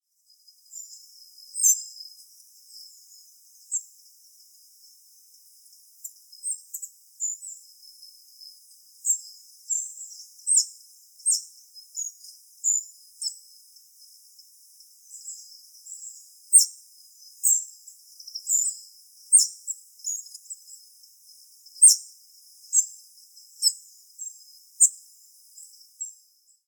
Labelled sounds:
Spotted Flycatcher (Muscicapa striata)
- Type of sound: song
- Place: Szolnok, Szolnoki, Jasz-Nagykun-Szolnok, Hungary
- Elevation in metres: 80
- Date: 2013-05-08 07:56